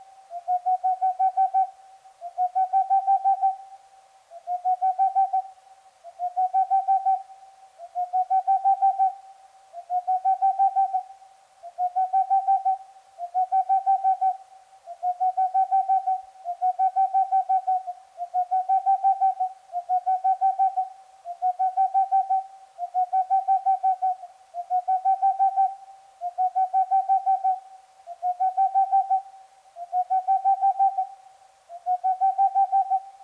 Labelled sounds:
Boreal Owl (Aegolius funereus)
- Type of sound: song